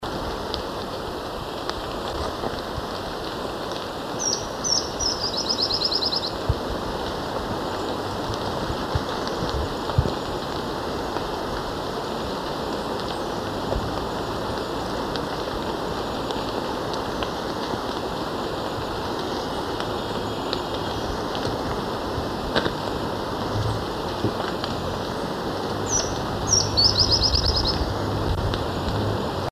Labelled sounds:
Grey Elaenia (Myiopagis caniceps)
- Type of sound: song
- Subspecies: parambae
- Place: Pichincha: Río Silanche N Simón Bolívar, Ecuador
- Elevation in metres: 440
- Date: 2002-07-07 12:10